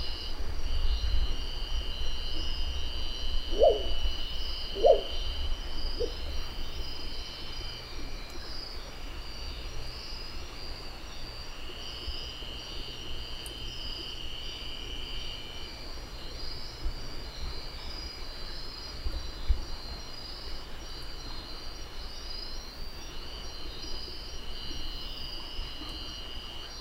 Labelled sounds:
Mottled Owl (Strix virgata)
- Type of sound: call